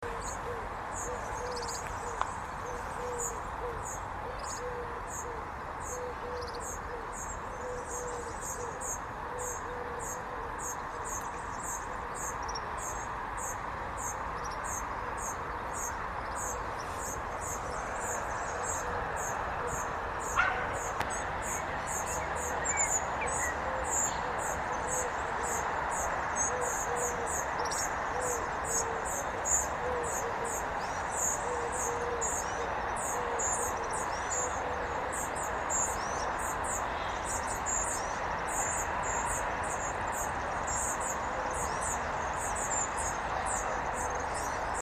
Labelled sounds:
European Serin (Serinus serinus)
- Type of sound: begging call, call
- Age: juvenile
- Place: Antiguo Cauce del Rio Túria de València, Valencia, Comunidad Valenciana, Spain
- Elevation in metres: 10
- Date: 2019-06-23 10:03